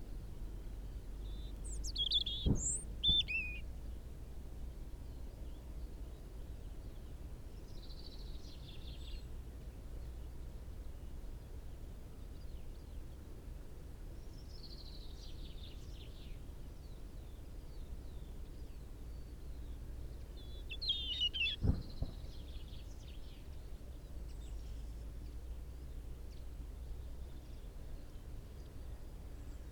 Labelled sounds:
European Robin (Erithacus rubecula)
- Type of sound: song